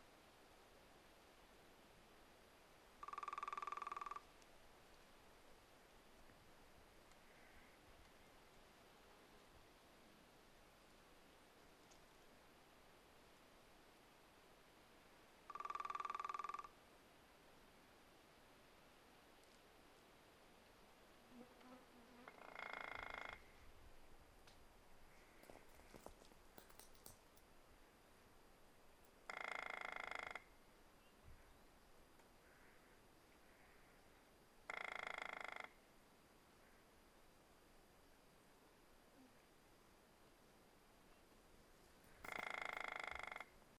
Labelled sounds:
Nuttall's Woodpecker (Dryobates nuttallii)